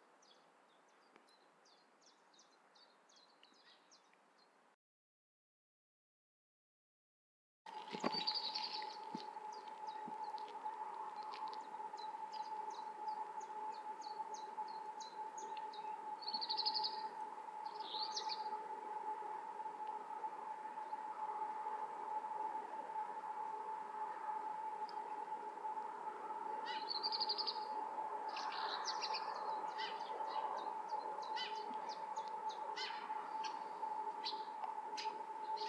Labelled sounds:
Black Redstart (Phoenicurus ochruros)
- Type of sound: song